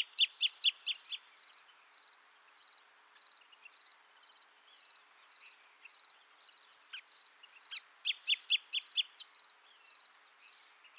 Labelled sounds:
Canyon Towhee (Melozone fusca)
- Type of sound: song